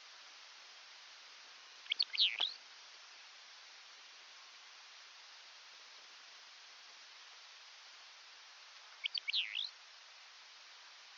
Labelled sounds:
Rudd's Lark (Heteromirafra ruddi)